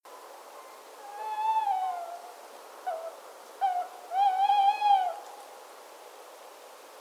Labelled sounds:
Tawny Owl (Strix aluco)
- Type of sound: song
- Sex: male
- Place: Maashorst - Beekdal, Netherlands
- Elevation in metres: 20
- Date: 2014-09-27 20:26
- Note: 2 individuals singing and calling in a territory. Suddenly the recorded individual is singing at about 10 m. Recording slightly amplified (10 dB)